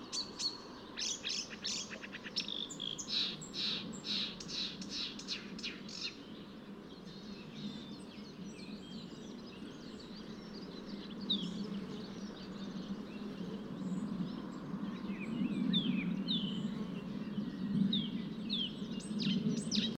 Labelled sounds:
Marsh Warbler (Acrocephalus palustris)
- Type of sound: song